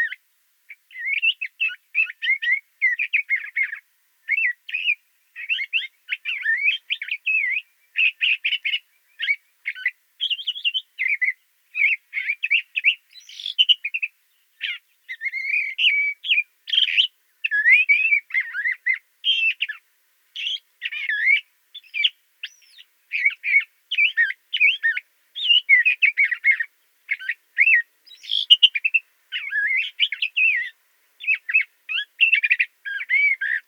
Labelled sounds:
LeConte's Thrasher (Toxostoma lecontei)
- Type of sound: song